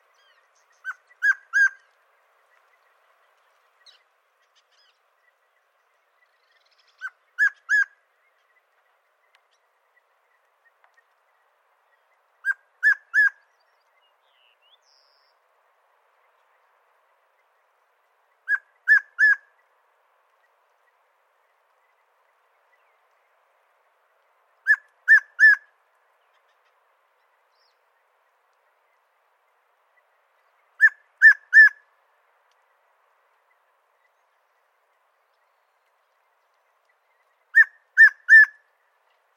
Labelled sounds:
Tawny Antpitta (Grallaria quitensis)
- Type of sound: song
- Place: Nevado del Ruiz, Colombia
- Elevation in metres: 4100
- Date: 2016-12-31 07:30